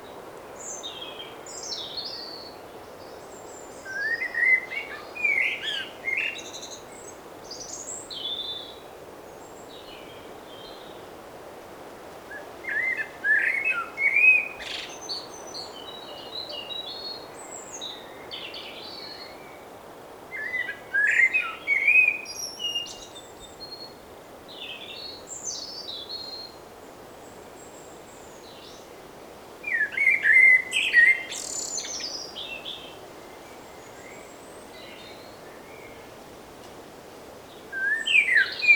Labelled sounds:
Common Blackbird (Turdus merula)
- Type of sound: song